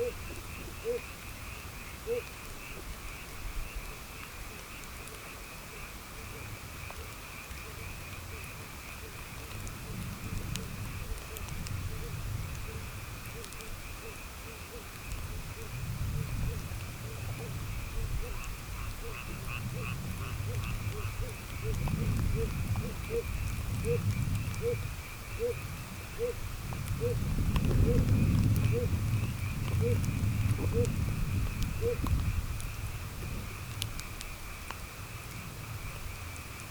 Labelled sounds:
Von Schrenck's Bittern (Ixobrychus eurhythmus)